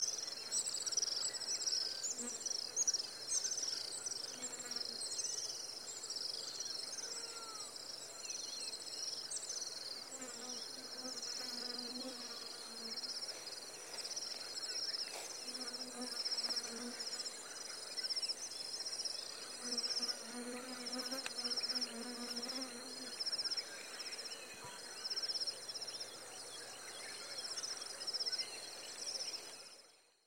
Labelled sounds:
African River Martin (Pseudochelidon eurystomina)
- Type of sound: flight call
- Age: adult
- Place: Boléko, Lope, Ogooué-Ivindo, Gabon
- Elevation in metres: 120
- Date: 2024-02-09 07:00
- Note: A flock of about 30 birds, flying in a dense group and calling together above the savannah at dawn